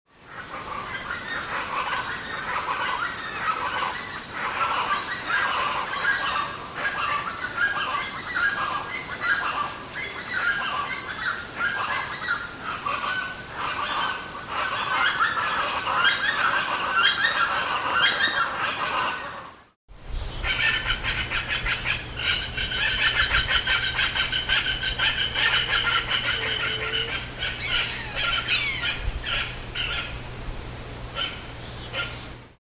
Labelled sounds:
Plain Chachalaca (Ortalis vetula)
- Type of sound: Chorus and alarm
- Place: Lamanai Outpost Lodge, Belize
- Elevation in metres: 20
- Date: 2011-04-03